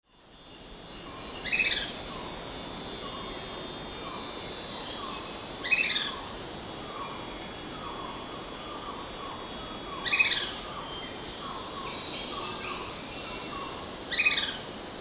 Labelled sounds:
Stub-tailed Spadebill (Platyrinchus cancrominus)
- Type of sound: call, song
- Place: Cusuco National Park, Honduras
- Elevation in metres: 1391
- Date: 2015-07-16 05:55
- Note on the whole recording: Calls from 0:01, 0:05, 0:09 etc. then fuller 'breath in-breath out' song at 0:51, 0:54, 0:57 Background- Resplendent Quetzal (e.g. 0:02,0:08), Common Bush Tanager (0:03,0:16), Spectacled (Scaly-throated) Foliage-gleaner (0:04, 0:08), Slate-throated Whitestart (0:11), Slate-coloured Solitaire (0:15), Spotted Woodcreeper (0:19), Yellowish Flycatcher (0:24), Black-headed Nightingale-thrush (0:43, 0:48), White-faced Quail Dove (0:12)